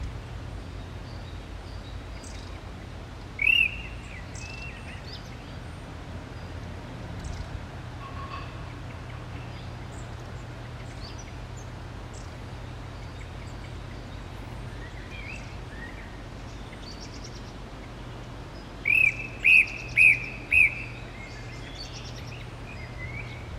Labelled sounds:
Song Thrush (Turdus philomelos)
- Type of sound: song